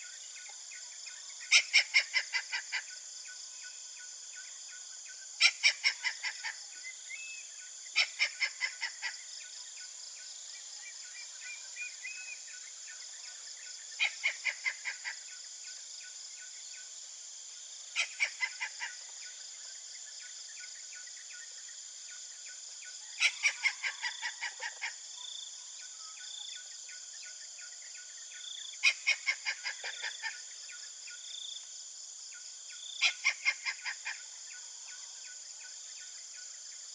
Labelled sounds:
Stork-billed Kingfisher (Pelargopsis capensis)